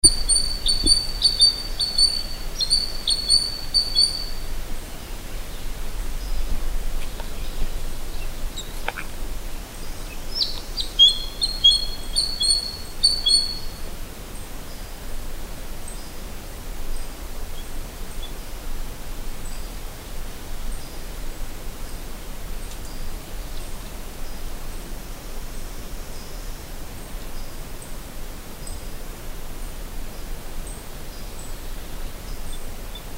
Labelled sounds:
Broad-winged Hawk (Buteo platypterus)
- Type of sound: call
- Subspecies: platypterus
- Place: United States Schoolhouse Gap Trail, Great Smoky Mountains National Park, Tennessee, United States
- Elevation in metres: 500
- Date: 2011-05-25